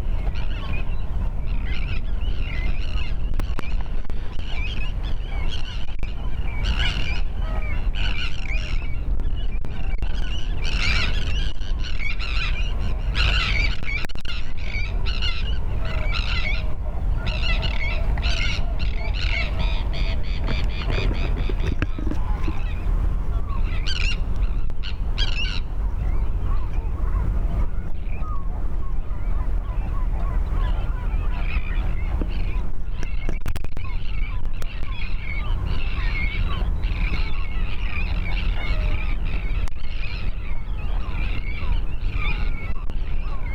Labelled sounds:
Sandwich Tern (Thalasseus sandvicensis)